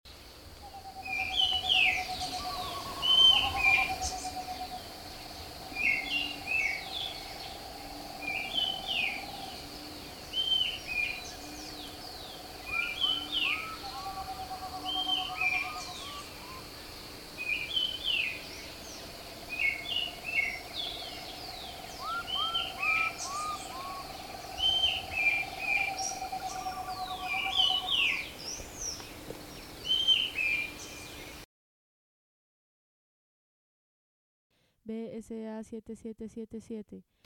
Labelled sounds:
White-throated Screech Owl (Megascops albogularis)
- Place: La Cristalina, Colombia
- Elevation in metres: 3100
- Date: 2002-02-22